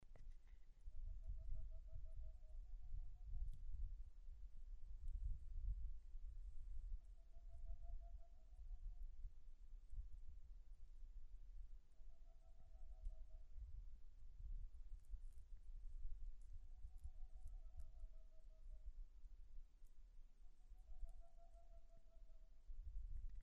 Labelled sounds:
Whiskered Screech Owl (Megascops trichopsis)
- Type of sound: call
- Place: Lower Carr Canyon, Cochise County, Arizona, United States
- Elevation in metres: 1700
- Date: 2018-05-02 19:30
- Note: Two birds calling naturally in dense oak-sycamore woodland